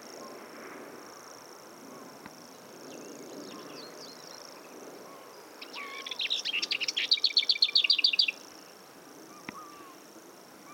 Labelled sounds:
Lesser Whitethroat (Curruca curruca)
- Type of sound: song